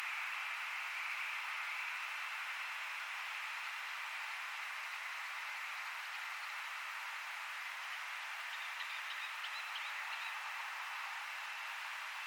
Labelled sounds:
Black-tailed Godwit (Limosa limosa)
- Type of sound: nocturnal flight call
- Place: Bremerhaven, Bremen, Germany
- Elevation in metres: 10
- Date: 2023-04-15 00:00
- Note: Strange NFC for a Black-tailed godwit, but the last part mostly ressembles this species